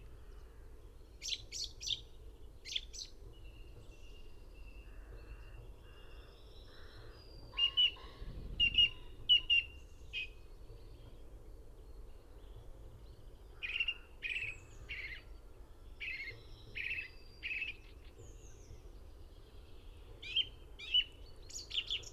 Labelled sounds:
Song Thrush (Turdus philomelos)
- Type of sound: song